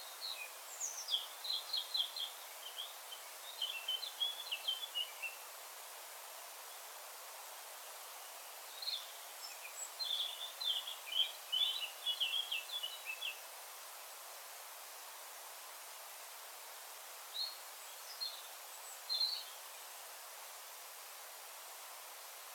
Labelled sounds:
European Robin (Erithacus rubecula)
- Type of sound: song